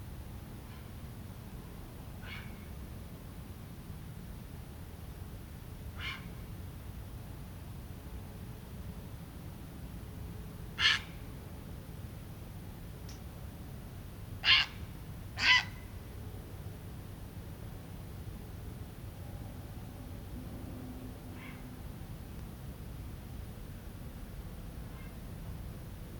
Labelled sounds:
Grey Heron (Ardea cinerea)
- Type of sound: flight call
- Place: Arnhem, Arnhem, Gelderland, Netherlands
- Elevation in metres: 10
- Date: 2015-10-01 02:45
- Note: Loud and clear!